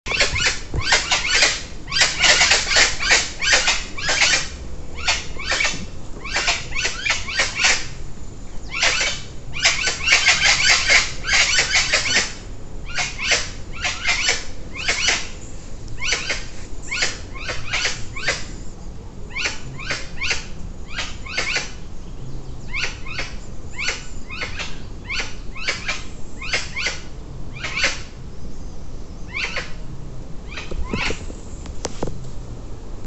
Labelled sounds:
Colombian Chachalaca (Ortalis columbiana)
- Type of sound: alarm call
- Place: Reserva Natural Manantial de la Aurora, Lebrija, Santander, Colombia
- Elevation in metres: 1000
- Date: 2020-10-18 11:30